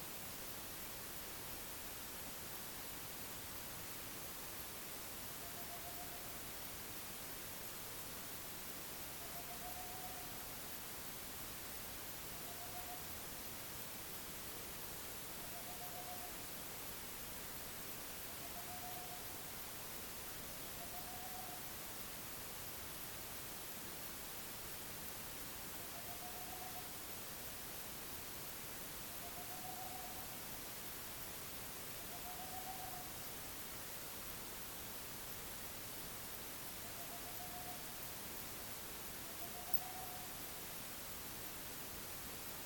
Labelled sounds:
Boreal Owl (Aegolius funereus)